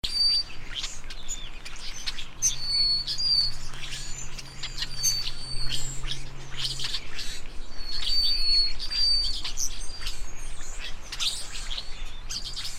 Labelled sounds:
Brewer's Blackbird (Euphagus cyanocephalus)